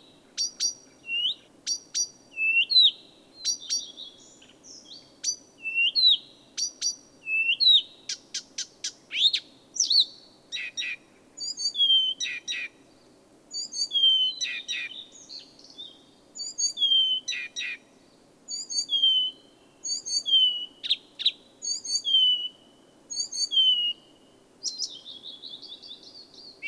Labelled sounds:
Blyth's Reed Warbler (Acrocephalus dumetorum)